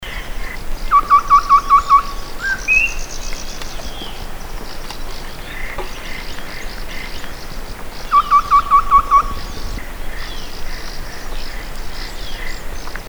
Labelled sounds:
Slender-billed Scimitar Babbler (Pomatorhinus superciliaris)
- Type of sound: song
- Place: Sengor, Bhutan
- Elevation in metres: 3000
- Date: 2019-04-01 08:00